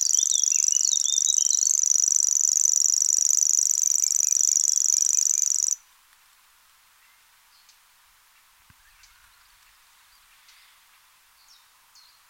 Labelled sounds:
Common Grasshopper Warbler (Locustella naevia)
- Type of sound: song